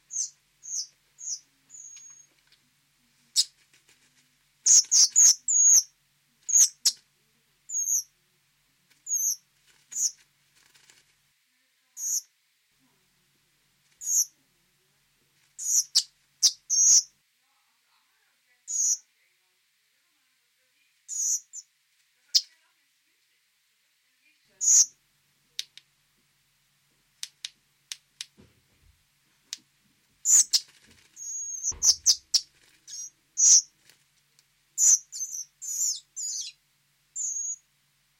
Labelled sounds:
Spotted Flycatcher (Muscicapa striata)
- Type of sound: call, call in hand
- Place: Straumsbukta SNI, Norway
- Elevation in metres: 25
- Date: 2012-08-18 12:00
- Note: Call during ringing